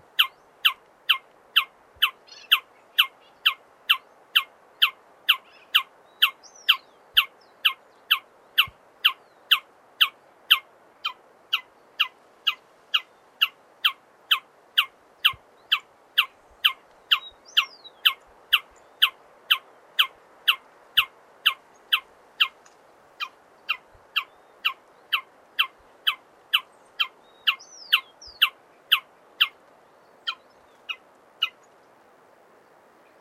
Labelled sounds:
Ampay Tapaculo (Scytalopus whitneyi)
- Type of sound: song